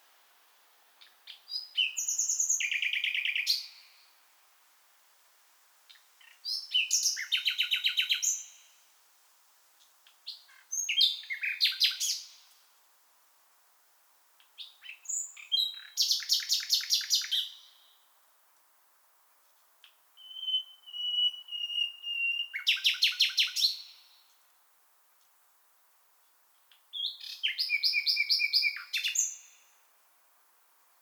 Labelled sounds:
Common Nightingale (Luscinia megarhynchos)
- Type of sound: song
- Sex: male
- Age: adult
- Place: Kreisfreie Stadt Berlin (near Berlin), Berlin, Germany
- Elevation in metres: 40
- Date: 2014-05-21 00:23
- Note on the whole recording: at midnight when I came along the Volkspark I heard the Nightingale singing very alone in the darkness without stopping and I myself even very alone took a long recording. This is part two